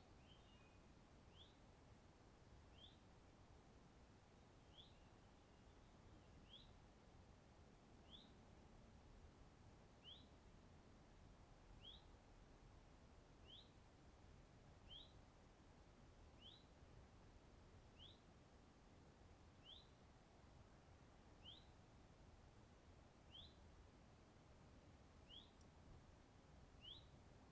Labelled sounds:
Common Chiffchaff (Phylloscopus collybita)